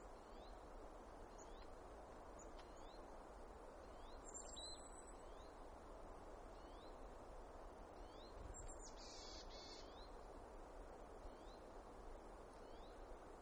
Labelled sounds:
Boreal Chickadee (Poecile hudsonicus)
- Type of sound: call
- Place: Walker Lake North, Alaska, United States
- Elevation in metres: 214
- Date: 2014-07-29